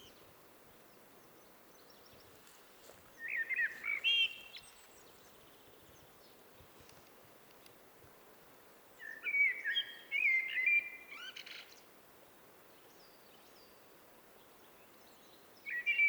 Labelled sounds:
Common Blackbird (Turdus merula)
- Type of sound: song